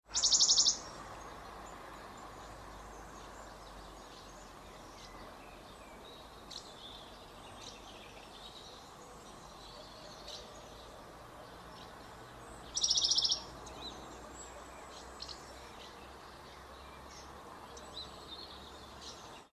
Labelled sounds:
Western Bonelli's Warbler (Phylloscopus bonelli)
- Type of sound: song
- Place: Castelo de Montalegre, Montalegre, Vila Real, Portugal
- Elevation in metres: 1000
- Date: 2019-06-15 07:01